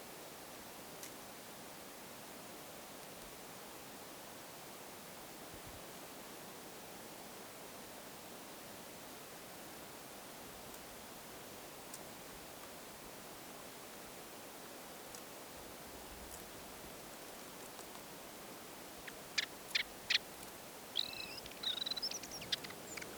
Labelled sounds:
Tristram's Warbler (Curruca deserticola)
- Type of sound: subsong